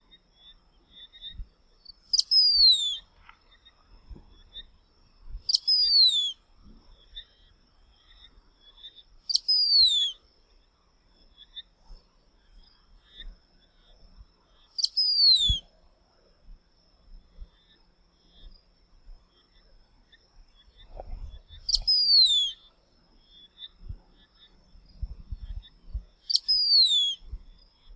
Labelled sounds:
White-tailed Nightjar (Hydropsalis cayennensis)
- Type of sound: song
- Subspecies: aperta
- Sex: male
- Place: 3 km west of El Limonal, Imbabura, Ecuador
- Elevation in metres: 900
- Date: 2014-03-22 05:30
- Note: Background noise filtered